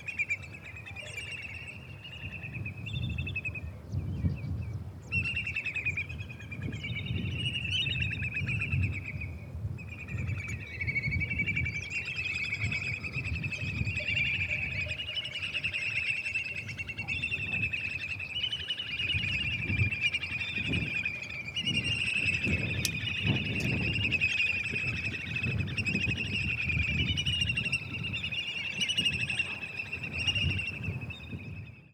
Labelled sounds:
Eurasian Whimbrel (Numenius phaeopus)
- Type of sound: flight call